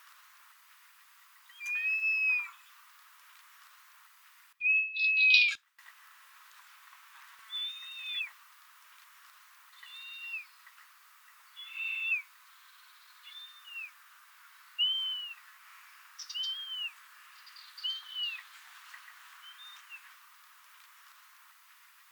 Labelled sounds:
Short-toed Snake Eagle (Circaetus gallicus)
- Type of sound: flight call